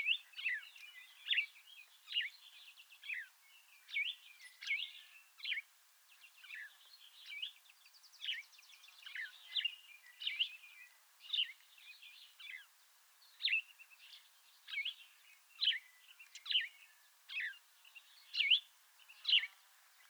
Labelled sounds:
Grey Vireo (Vireo vicinior)
- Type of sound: song